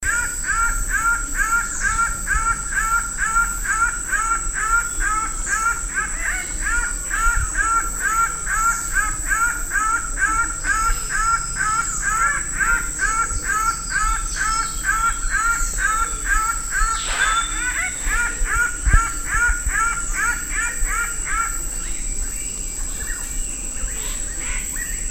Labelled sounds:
Red Bird-of-paradise (Paradisaea rubra)
- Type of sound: song
- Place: Waigeo Selatan, Kabupaten Raja Ampat, Papua Barat, Indonesia
- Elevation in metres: 110
- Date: 2017-10-12 07:00